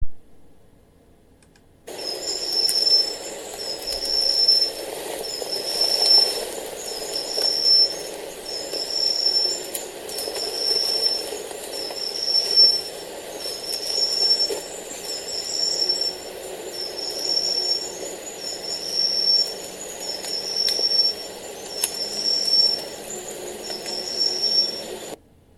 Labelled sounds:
Friendly Bush Warbler (Locustella accentor)
- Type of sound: song
- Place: Summit trail around 1.8 km, Mount Kinabalu, Sabah, Borneo, Malaysia
- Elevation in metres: 2100
- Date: 2009-06-30 08:49
- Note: could not be coaxed out of the downside underbrush